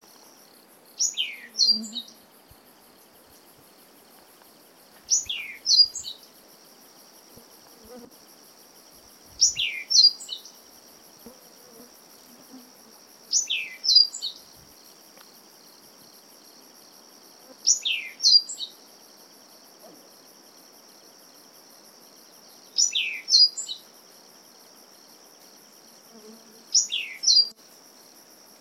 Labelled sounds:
Orange-billed Nightingale-Thrush (Catharus aurantiirostris)
- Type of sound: song
- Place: Fince de Santa Theresa del Mogoton, Nueva Segovia, Nicaragua
- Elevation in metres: 1500
- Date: 2021-05-09 16:00
- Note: Pine forest recording not modified